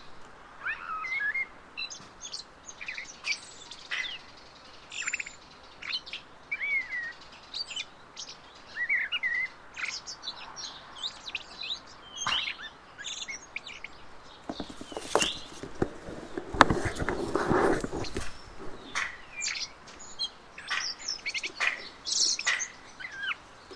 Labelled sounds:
Common Blackbird (Turdus merula)
- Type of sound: subsong